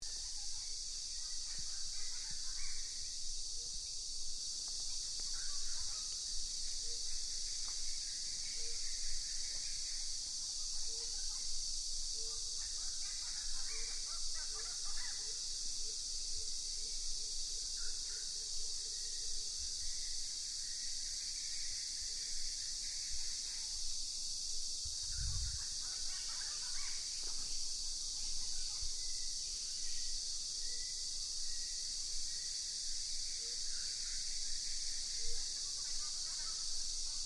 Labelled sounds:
Swamp Palm Bulbul (Thescelocichla leucopleura)
- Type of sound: song
- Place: Swamp Camp, PN de los Altos de Nsork, Wele-Nzas, Equatorial Guinea
- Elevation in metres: 550
- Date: 2014-12-15 11:30
- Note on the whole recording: Calling from a palm swamp inside primary forest. Several family groups were present in the area